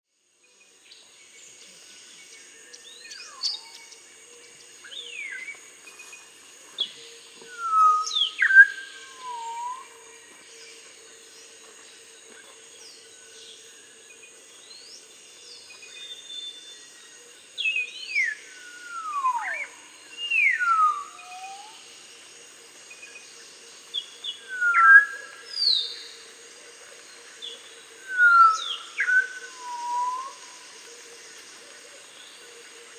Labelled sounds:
Grey Parrot (Psittacus erithacus)
- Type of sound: call
- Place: Bobiri Butterfly Reserve, Ghana
- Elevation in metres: 220
- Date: 2017-11-11 08:23